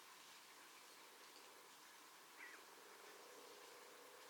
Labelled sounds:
Common Gull (Larus canus)
- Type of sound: nocturnal flight call
- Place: West Ealing, Greater London, England, United Kingdom
- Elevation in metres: 40
- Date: 2021-03-14 01:39
- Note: 1.2kHz High pass filter applied